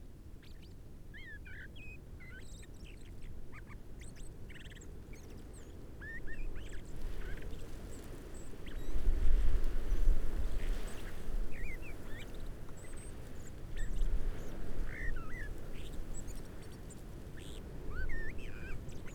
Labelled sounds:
Common Blackbird (Turdus merula)